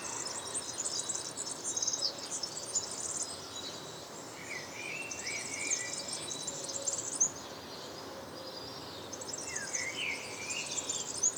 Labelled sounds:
European Serin (Serinus serinus)
- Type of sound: song